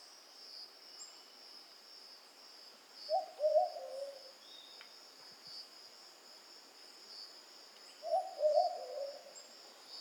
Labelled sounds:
Plumbeous Pigeon (Patagioenas plumbea)